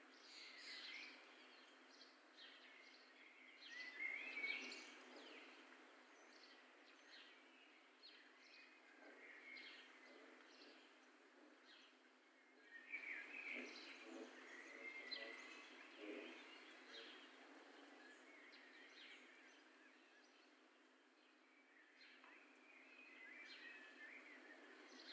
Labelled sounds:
Common Blackbird (Turdus merula)